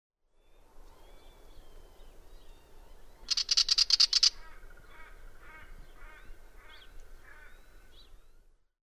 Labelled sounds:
Willie Wagtail (Rhipidura leucophrys)
- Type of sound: call
- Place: Greg Duggan Nature Reserve, Peterborough, South Australia, Australia
- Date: 2023-10-28 07:00